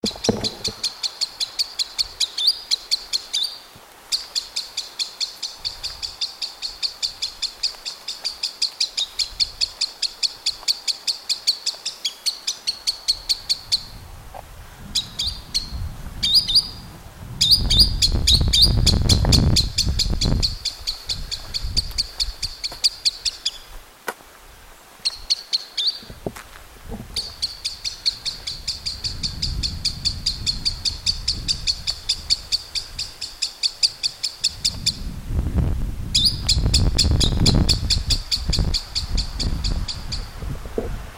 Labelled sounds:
Green Sandpiper (Tringa ochropus)
- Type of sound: alarm call
- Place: Övertorneå Municipality, Norrbottens län, Sweden
- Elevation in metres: 80
- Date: 2018-07-12 14:30
- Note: Sitting on a wire along road #99 between Pajala and Haparanda in Sweden. I stop the car and I go out to get a picture, then the bird starting to fly around me in circles giving alarm call The bird was obviously sitting on the wire keeping an eye out while the partner was sitting on the nest. I had a few quick pictures and I gave it a quick look for the nest. Never found it and I was out of there in a minute as the bird was stressed and I didn't wanted to disturb Picture 1